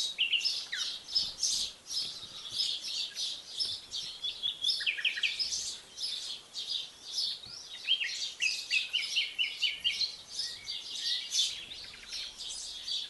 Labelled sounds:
House Sparrow (Passer domesticus)